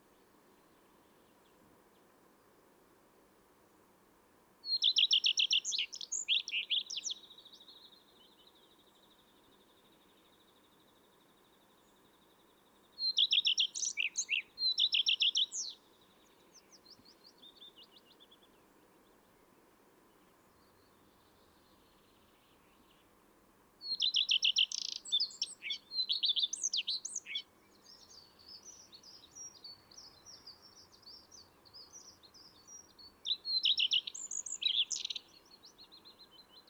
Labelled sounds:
Common Whitethroat (Curruca communis)
- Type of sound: song